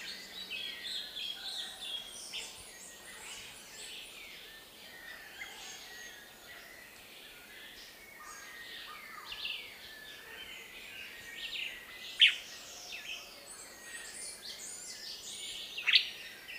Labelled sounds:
Olivaceous Elaenia (Elaenia mesoleuca)
- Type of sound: song